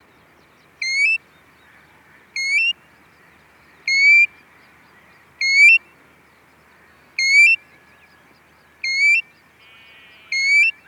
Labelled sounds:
European Golden Plover (Pluvialis apricaria)
- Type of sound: alarm call
- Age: adult
- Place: near Allenheads, Northumberland, England, United Kingdom
- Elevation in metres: 460
- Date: 1993-05-23 04:30